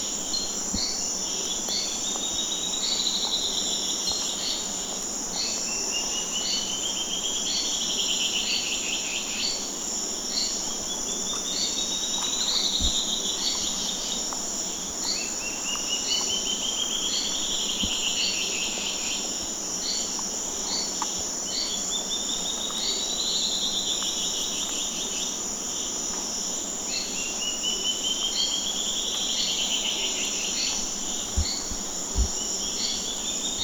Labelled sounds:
Band-tailed Antbird (Hypocnemoides maculicauda)
- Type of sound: song